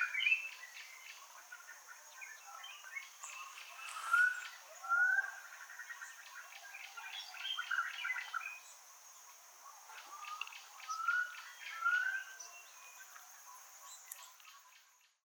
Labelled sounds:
Black Cuckoo (Cuculus clamosus)
- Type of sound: song